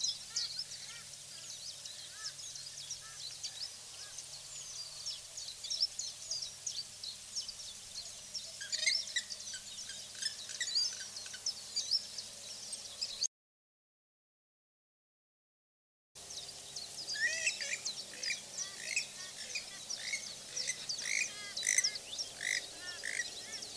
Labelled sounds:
Western Swamphen (Porphyrio porphyrio)
- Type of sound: call